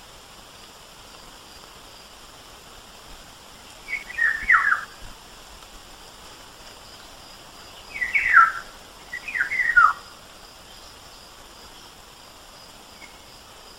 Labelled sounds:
Eurasian Golden Oriole (Oriolus oriolus)
- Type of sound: song